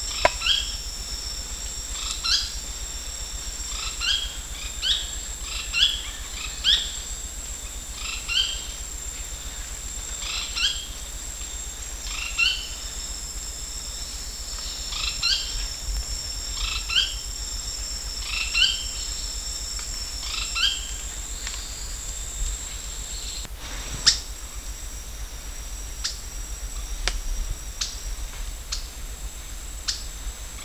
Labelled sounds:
Chestnut-throated Spinetail (Synallaxis cherriei)
- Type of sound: song